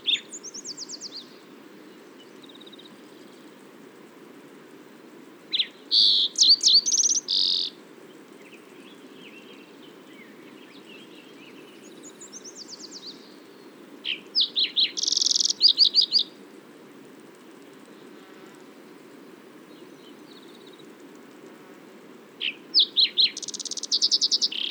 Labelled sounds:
Green-tailed Towhee (Pipilo chlorurus)
- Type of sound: song